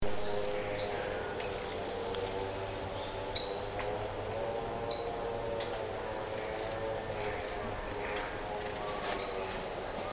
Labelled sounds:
Golden-crowned Spadebill (Platyrinchus coronatus)
- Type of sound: song
- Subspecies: coronatus
- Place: Peru Manu Wildlife Centre, Madre de Dios, Peru
- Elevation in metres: 250
- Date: 2009-11-30 11:00